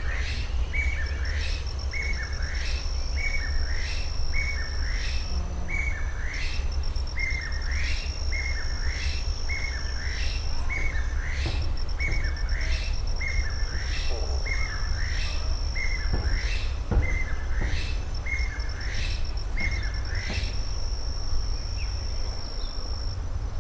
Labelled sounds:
Chinese Bamboo Partridge (Bambusicola thoracicus)
- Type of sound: song